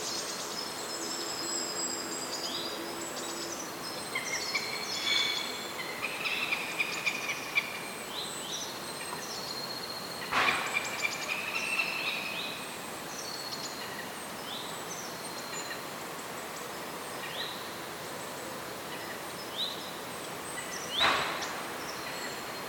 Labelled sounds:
Northern Goshawk (Accipiter gentilis)
- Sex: female, male
- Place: Berlin, Berlin, Germany
- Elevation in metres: 40
- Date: 2018-01-23 16:00